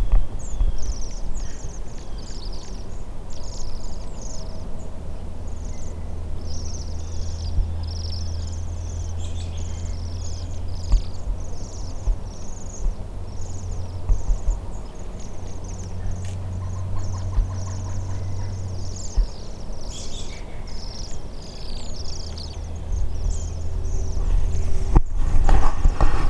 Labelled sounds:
Bohemian Waxwing (Bombycilla garrulus)
- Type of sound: song